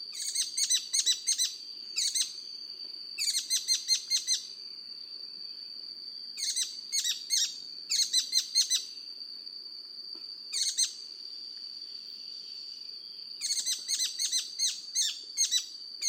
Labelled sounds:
Crested White-eye (Heleia dohertyi)
- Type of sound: call
- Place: Puarlolo, Flores, Indonesia
- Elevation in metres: 500
- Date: 2017-07-02 07:30